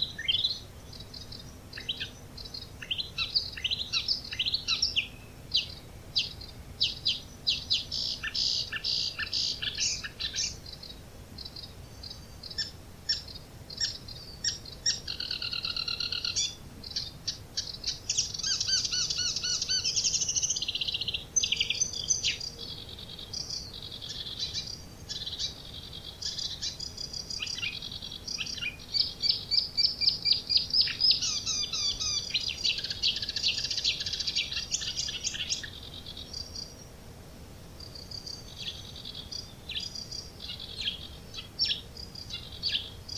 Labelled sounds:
Marsh Warbler (Acrocephalus palustris)
- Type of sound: song